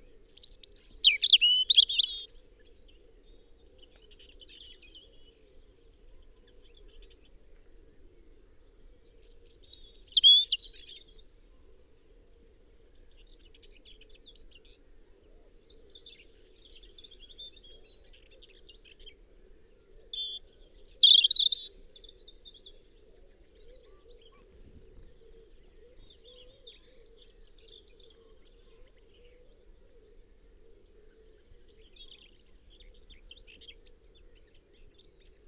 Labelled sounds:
European Robin (Erithacus rubecula)
- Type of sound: song